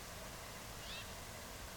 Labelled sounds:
Brambling (Fringilla montifringilla)
- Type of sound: nocturnal flight call
- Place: Arrondissement de Poitiers (near Liniers), Vienne, Nouvelle-Aquitaine, France
- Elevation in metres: 130
- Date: 2022-03-14 03:00